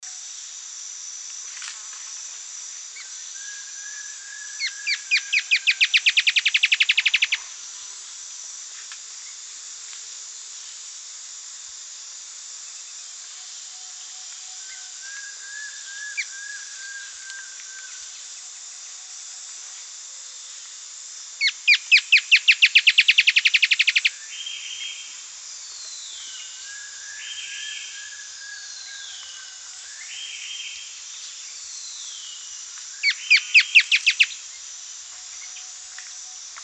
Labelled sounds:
Spot-tailed Antwren (Herpsilochmus sticturus)
- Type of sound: song
- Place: Fredberg logging road, Sipaliwini, Suriname
- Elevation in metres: 90
- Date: 2019-07-27 09:01
- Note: See discussion for XC516926. This is believed to be the same indiviudal, but now singing